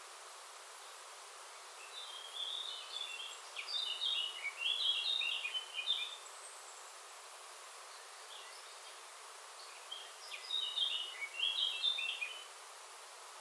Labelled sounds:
Eurasian Blackcap (Sylvia atricapilla)
- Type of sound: song